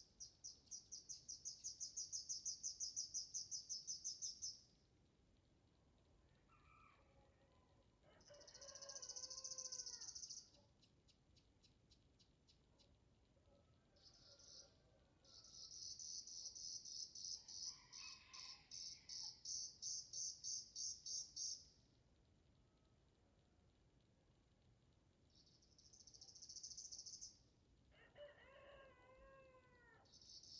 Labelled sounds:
Cyprus Wheatear (Oenanthe cypriaca)
- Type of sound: song